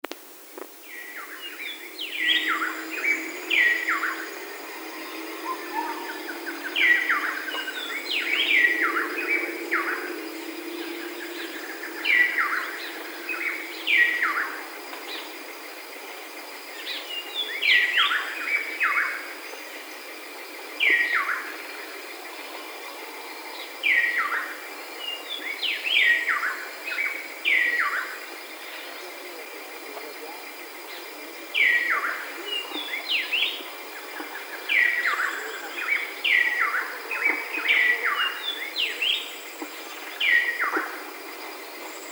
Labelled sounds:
Rosy Thrush-tanager (Rhodinocichla rosea)
- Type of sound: song
- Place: Veredas Cayapal/Buenavista/Anatoli (Puerto Lleras-Cachipay), La Mesa, Cundinamarca, Colombia
- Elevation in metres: 1650
- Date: 2000-05-31